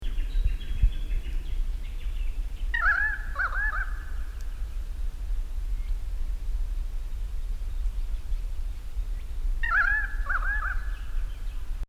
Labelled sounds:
Pied Currawong (Strepera graculina)
- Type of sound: song
- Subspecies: graculina
- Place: Mogo Creek, Yengo National Park, New South Wales, Australia
- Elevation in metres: 240